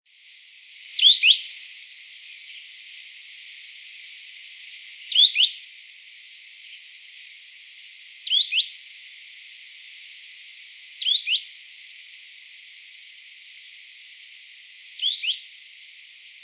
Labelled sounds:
Cuban Vireo (Vireo gundlachii)
- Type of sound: song
- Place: Cuevas de los Portales, Pinar del Rio, Cuba
- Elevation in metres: 130
- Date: 2011-03-30 09:00